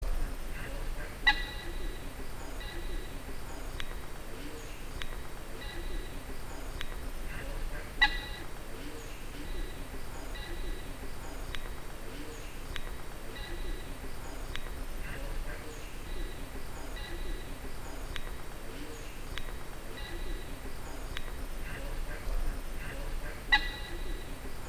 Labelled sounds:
Common Gallinule (Gallinula galeata)
- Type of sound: song
- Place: Viçosa, Minas Gerais, Brazil
- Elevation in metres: 800
- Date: 2012-06-23 08:30